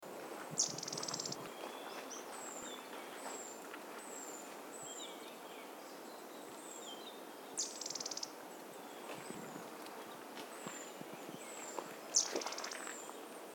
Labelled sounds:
Cinnamon Flycatcher (Pyrrhomyias cinnamomeus)
- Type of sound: call
- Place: Concepcion, Junín, Peru
- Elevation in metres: 2900
- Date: 2013-10-05 15:50
- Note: Best I have... Highpass 250Hz, volume up